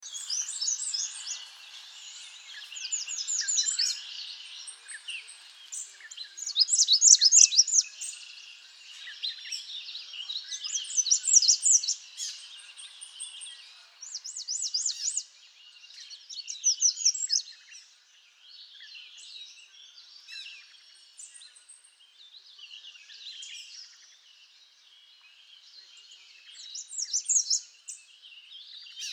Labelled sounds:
American Redstart (Setophaga ruticilla)
- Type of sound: subsong
- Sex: male
- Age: adult
- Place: Magee Marsh - boardwalk, Lucas County, Ohio, United States
- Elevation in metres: 170
- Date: 2023-05-16 09:18
- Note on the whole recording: one-year-old male migrant singing, some of the cleaner songs after 1:25; (as "adult" above versus juvenile)